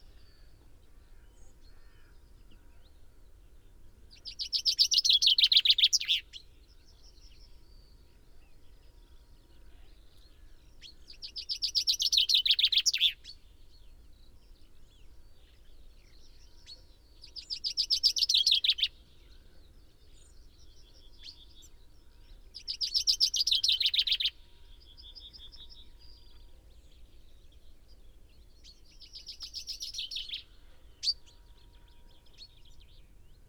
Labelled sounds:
Common Chaffinch (Fringilla coelebs)
- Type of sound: song